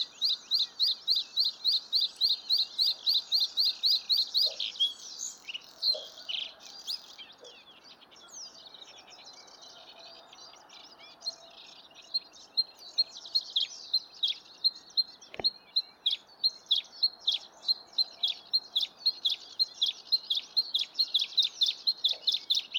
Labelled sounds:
Bluethroat (Luscinia svecica)
- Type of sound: song